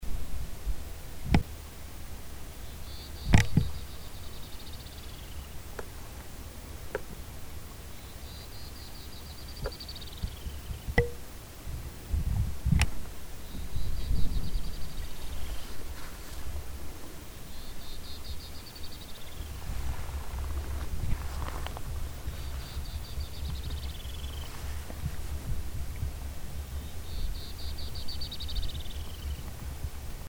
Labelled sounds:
Many-striped Canastero (Asthenes flammulata)
- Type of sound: song
- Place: Provincia de San Pablo, Cajamarca, Peru
- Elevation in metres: 4000
- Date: 2016-12-06 08:30